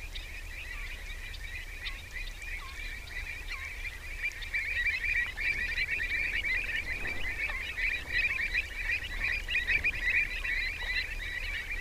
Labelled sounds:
Pied Avocet (Recurvirostra avosetta)